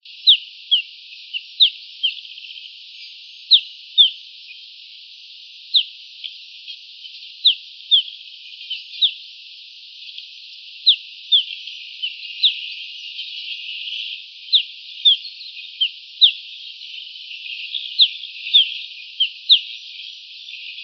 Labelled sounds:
Scarlet-chested Sunbird (Chalcomitra senegalensis)
- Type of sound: call
- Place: Babati, Manyara Region, Tanzania
- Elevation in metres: 950
- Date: 2018-06-13 12:00
- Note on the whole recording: ID by James Bradley